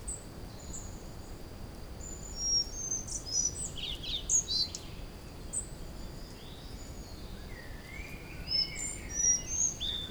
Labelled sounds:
Collared Flycatcher (Ficedula albicollis)